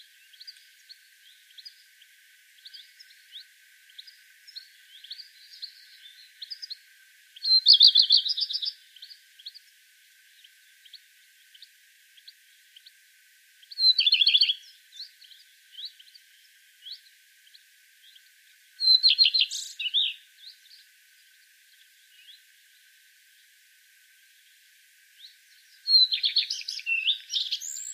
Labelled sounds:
Common Redstart (Phoenicurus phoenicurus)